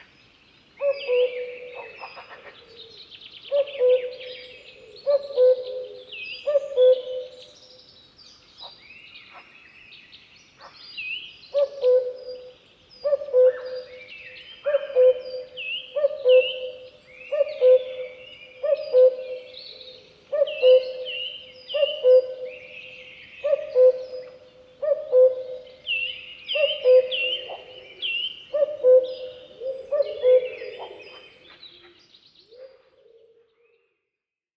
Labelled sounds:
Common Cuckoo (Cuculus canorus)